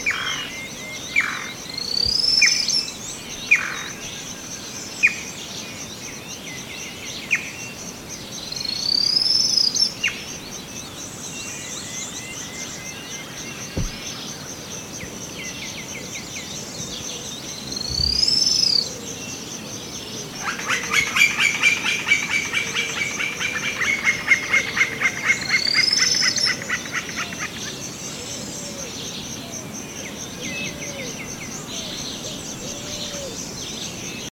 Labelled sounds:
Green-barred Woodpecker (Colaptes melanochloros)
- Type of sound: call
- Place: Santiago del Estero: Destacamento El Guayacán, PN Copo, Argentina
- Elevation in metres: 180
- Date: 2021-11-14 06:23